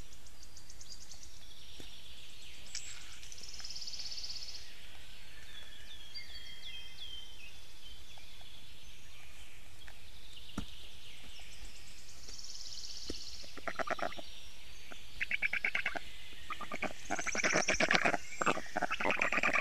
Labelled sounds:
Black Stork (Ciconia nigra)